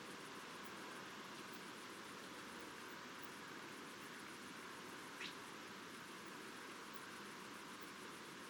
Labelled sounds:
Spotted Crake (Porzana porzana)
- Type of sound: nocturnal flight call
- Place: Goeree-Overflakkee (near Ooltgensplaat), Goeree-Overflakkee, Zuid-Holland, Netherlands
- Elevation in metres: 0
- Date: 2020-09-05 22:32